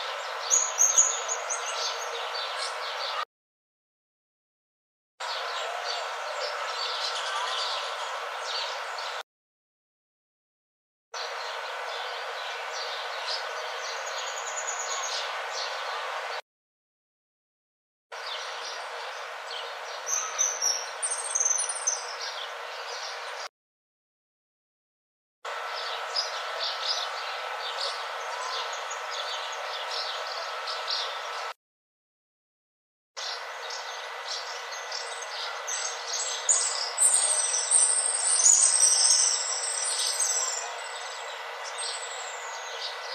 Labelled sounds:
Little Swift (Apus affinis)
- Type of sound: flight call
- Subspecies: galilejensis
- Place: Chipiona, Cádiz, Andalucía, Spain
- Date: 2015-06-20
- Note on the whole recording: La grabación ha sido tomada al atardecer en una colonia de la especie ubicada bajo el voladizo de metal de un edificio, sustrato compartido con otras varias especies. Éste es uno de los pocos grupos de cría de la especie en nuestro país y tal vez el único ubicado en un lugar tan accesible. Se observaron hasta 30 ejemplares a la vez. Grabado por mí y filtrado y recopilado por mi amigo Jesús López. Este audio se lo dedico a los varios amigos que hicieron posible este pequeño viaje y a una amiga muy especial que ese mismo fin de semana sufrió un duro golpe y con la que pronto espero visitar el lugar